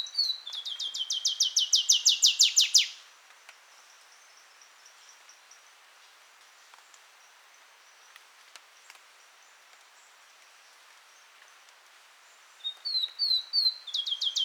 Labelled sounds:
Buff-rumped Warbler (Myiothlypis fulvicauda)
- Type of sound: song